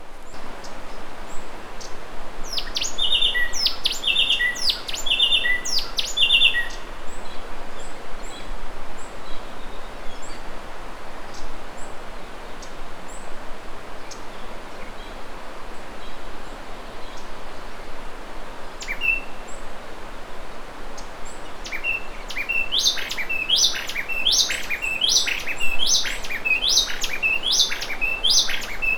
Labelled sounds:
Bay Wren (Cantorchilus nigricapillus)
- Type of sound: song
- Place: Río Mulaba, Santa Fe, Provincia de Veraguas, Panama
- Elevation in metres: 340
- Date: 2019-02-21 06:49
- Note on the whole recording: Many song variations from one Bay Wren recorded over about 4 minutes